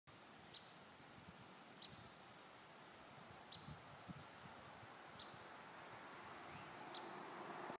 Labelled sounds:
Alder Flycatcher (Empidonax alnorum)
- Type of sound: call
- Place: New Hampshire (near Meredith), Belknap County, New Hampshire, United States
- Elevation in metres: 160
- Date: 2015-07-14 13:00